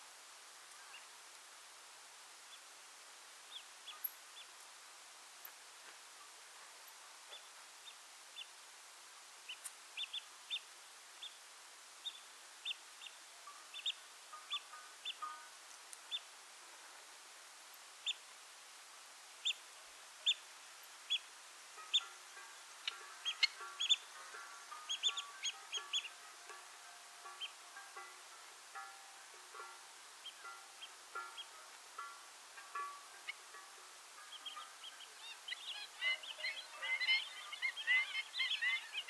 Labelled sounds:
Black-winged Stilt (Himantopus himantopus)
- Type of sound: flight call
- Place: Arrondissement d'Oloron-Sainte-Marie (near Larrau), Pyrénées-Atlantiques, Nouvelle-Aquitaine, France
- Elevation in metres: 1500
- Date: 2021-08-21 03:30
- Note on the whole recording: An interesting case where the first part of the recording contain many 'pip' calls that were originally mistaken for those of a Wood Sandpiper. We are now quite convinced that they are made by the stilts, but comments are welcome